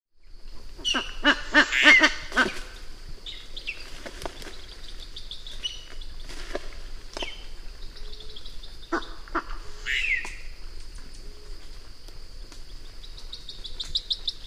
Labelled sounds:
Boat-billed Heron (Cochlearius cochlearius)
- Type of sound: call
- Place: PN Tikal, Petén, Guatemala
- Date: 2024-02-19 08:00